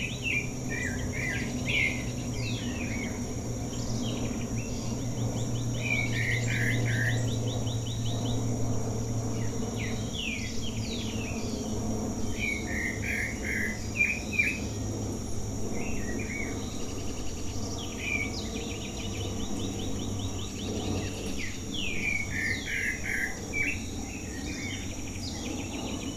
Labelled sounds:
Pale-breasted Thrush (Turdus leucomelas)
- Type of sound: song